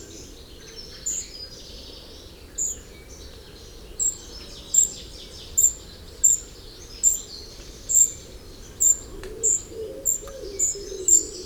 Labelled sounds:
Spotted Flycatcher (Muscicapa striata)